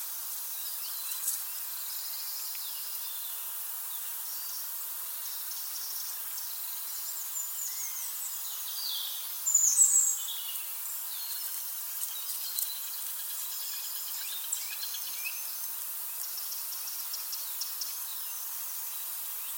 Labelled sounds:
Middle Spotted Woodpecker (Dendrocoptes medius)